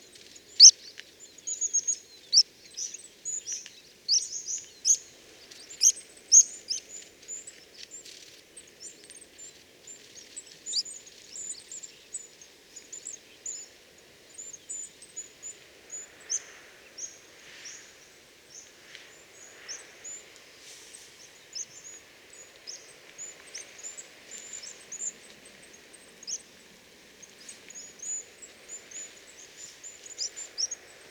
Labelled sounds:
Water Pipit (Anthus spinoletta)
- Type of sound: flight call